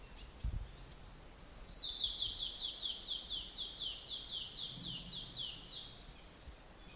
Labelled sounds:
White-throated Shrike-Tanager (Lanio leucothorax)
- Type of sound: song
- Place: TCU Research Station, Costa Rica
- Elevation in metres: 650
- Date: 2011-03-16 10:30
- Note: part of a large mixed species flock, new vocalization type for XC, thanks to Jay Vandegaast for ID